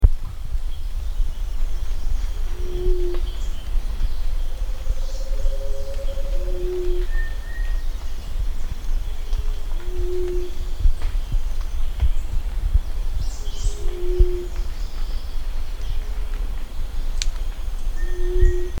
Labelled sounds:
White-throated Quail-Dove (Zentrygon frenata)
- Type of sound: song
- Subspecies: bourcieri
- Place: Mindo, Pichincha, Ecuador
- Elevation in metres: 1400
- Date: 2003-02-20